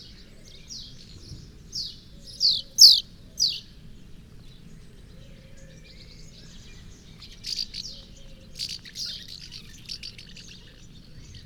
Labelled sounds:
Common House Martin (Delichon urbicum)